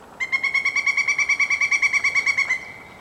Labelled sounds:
Pileated Woodpecker (Dryocopus pileatus)
- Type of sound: song
- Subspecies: pileatus
- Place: Massachusetts (near Concord), Middlesex County, Massachusetts, United States
- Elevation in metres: 50
- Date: 2017-01-20 09:00